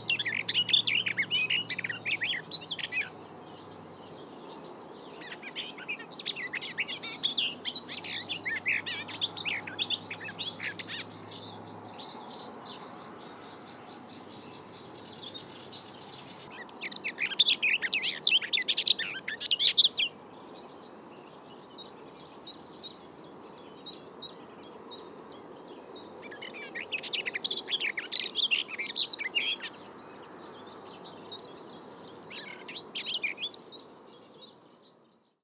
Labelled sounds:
Garden Warbler (Sylvia borin)
- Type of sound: song